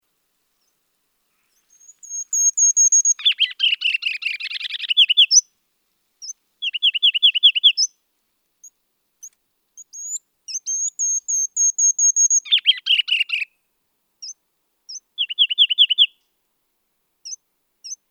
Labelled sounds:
Ruby-crowned Kinglet (Corthylio calendula)
- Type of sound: call, song
- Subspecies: calendula
- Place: Carnero Pass, Saguache Co., Colorado, United States
- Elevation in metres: 3100
- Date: 2012-05-29 08:00
- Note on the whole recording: natural vocalization from a bird high in Lodgepole pine, in spruce-fir forest with some lodgepole, bristlecone pine, and aspen